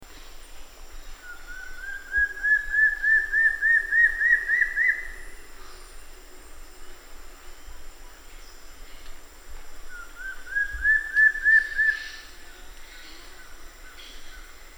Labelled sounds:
Undulated Antshrike (Frederickena unduliger)
- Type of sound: song
- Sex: male
- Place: Canutama, Amazonas, Brazil
- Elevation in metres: 90
- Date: 2016-05-30 08:30